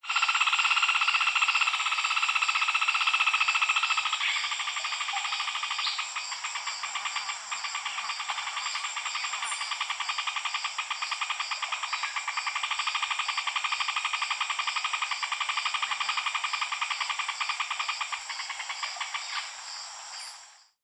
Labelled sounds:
Bamboo Foliage-gleaner (Anabazenops dorsalis)
- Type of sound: rattle
- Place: Manu Amazonia Lodge, Cuzco, Peru
- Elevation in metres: 200
- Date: 2009-07-21 15:30
- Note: ID certainty 100%. (Archiv. tape 542 side A track 121 seq. A)